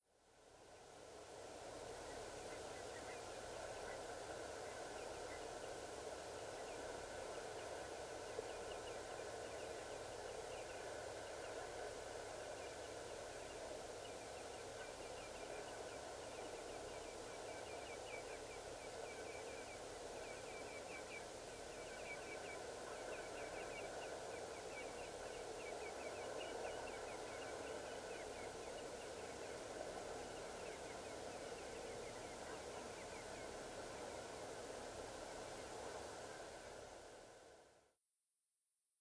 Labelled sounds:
Common Redshank (Tringa totanus)
- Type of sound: nocturnal flight call
- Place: Landsort, Nynäshamn Municipality, Stockholms län, Sweden
- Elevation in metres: 10
- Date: 2021-05-03 00:30